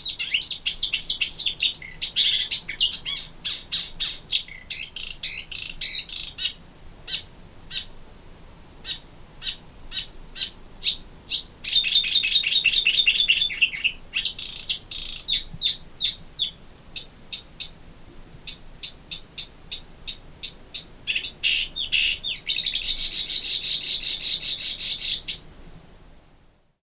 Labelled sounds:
Marsh Warbler (Acrocephalus palustris)
- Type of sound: song